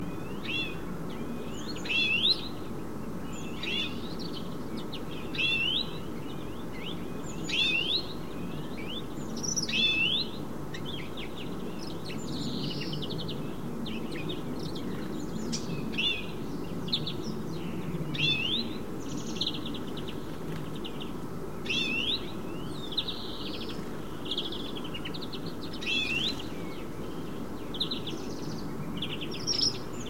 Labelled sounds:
European Greenfinch (Chloris chloris)
- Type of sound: call
- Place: Straumsbukta SNI, Norway
- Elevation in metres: 25
- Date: 2012-01-21 12:00